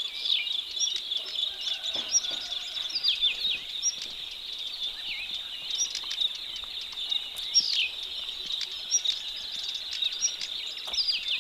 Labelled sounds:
Madagascar Wagtail (Motacilla flaviventris)